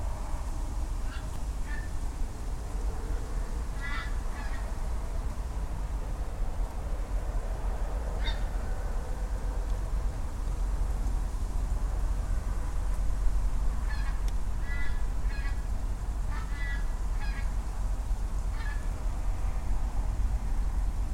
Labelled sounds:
Pink-footed Goose (Anser brachyrhynchus)
- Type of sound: nocturnal flight call